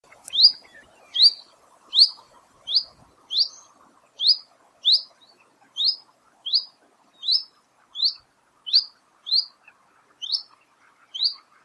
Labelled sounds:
Common Chiffchaff (Phylloscopus collybita)
- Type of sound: call
- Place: Wyhlen, Baden-Württemberg, Germany
- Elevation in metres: 350
- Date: 2010-08-22